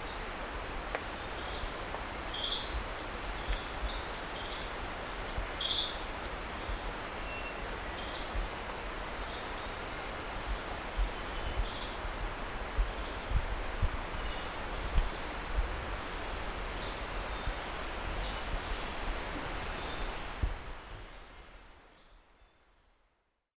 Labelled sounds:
Chestnut-capped Brushfinch (Arremon brunneinucha)
- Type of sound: song